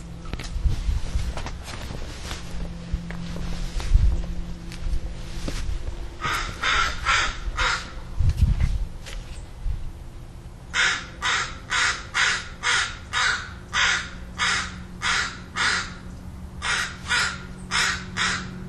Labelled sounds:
American Crow (Corvus brachyrhynchos)
- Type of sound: call